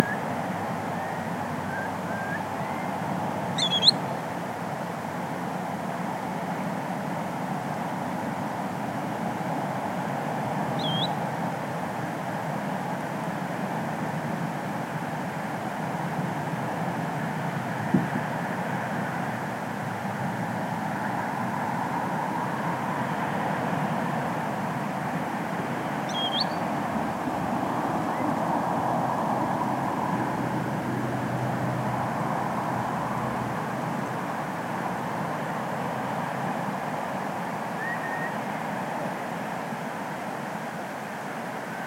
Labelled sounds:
Green Sandpiper (Tringa ochropus)
- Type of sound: nocturnal flight call
- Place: Ireland (near Ballyvoge), Cork, County Cork, Ireland
- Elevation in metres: 50
- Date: 2021-08-03 03:00